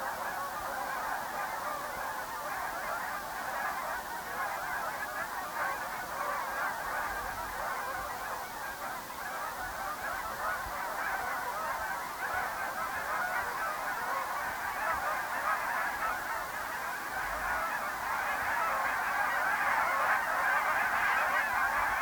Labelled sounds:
Snow Goose (Anser caerulescens)
- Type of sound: call